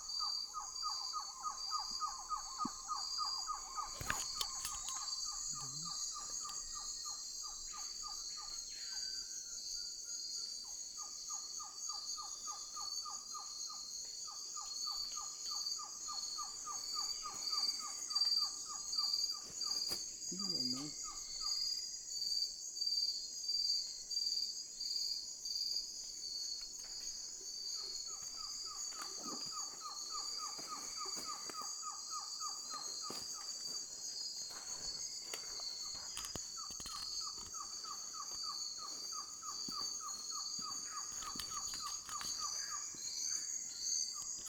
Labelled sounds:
Green-backed Trogon (Trogon viridis)
- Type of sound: song